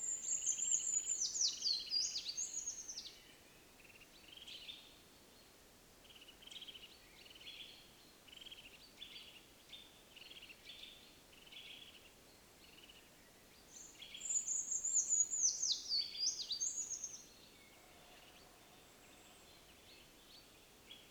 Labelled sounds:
Eurasian Treecreeper (Certhia familiaris)
- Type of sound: song